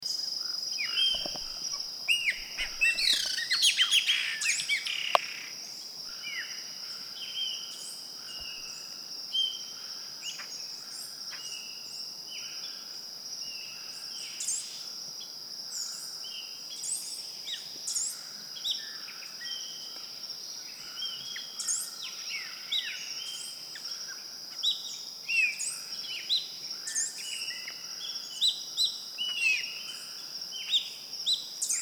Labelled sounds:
Chopi Blackbird (Gnorimopsar chopi)
- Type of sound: call, song
- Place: Três Lagoas, Mato Grosso do Sul, Brazil
- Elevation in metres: 320
- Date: 2013-03-24 07:00
- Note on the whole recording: Casa da Floresta - FNJV 29722